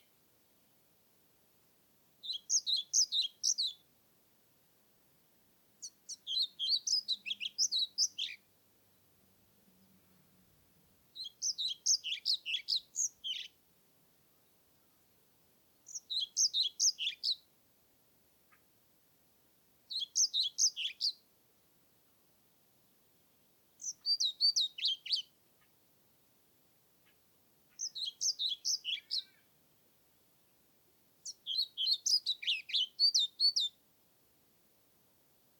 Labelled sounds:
European Pied Flycatcher (Ficedula hypoleuca)
- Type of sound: song